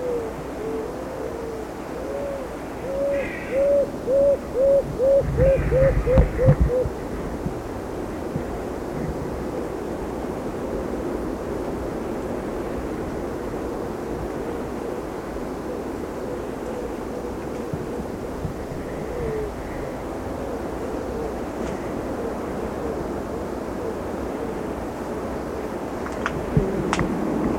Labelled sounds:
Henderson Fruit Dove (Ptilinopus insularis)
- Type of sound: song